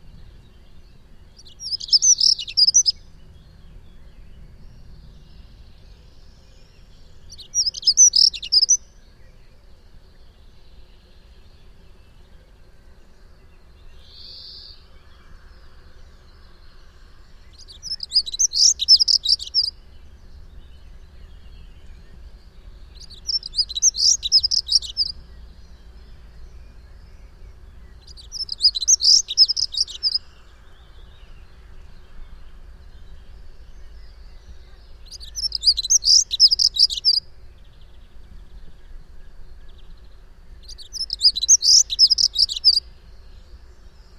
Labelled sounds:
Dunnock (Prunella modularis)
- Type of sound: song